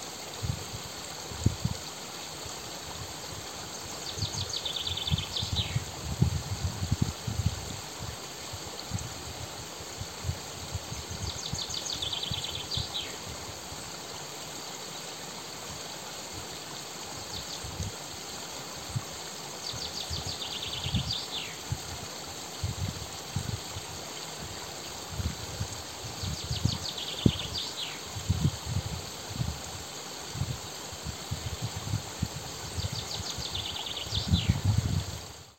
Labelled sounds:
Common Chaffinch (Fringilla coelebs)
- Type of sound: song